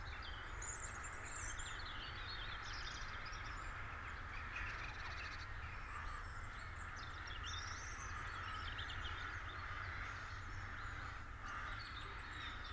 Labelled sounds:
Rook (Corvus frugilegus)
- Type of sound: call, flight call
- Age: adult
- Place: Ryedale District, (near Helperthorpe), North Yorkshire, England, United Kingdom
- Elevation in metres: 80
- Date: 2020-01-25 08:15
- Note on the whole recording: Rook call ... DPA 4060 ... Zoom H5 ... lavs clipped to twigs ... not filtered ... background noise ... corvid flock moving through